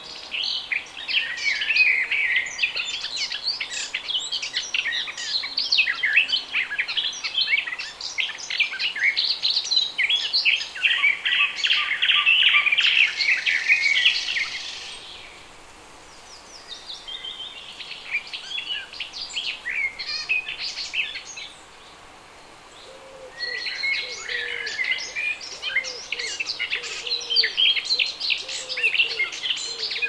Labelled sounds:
Garden Warbler (Sylvia borin)
- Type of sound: song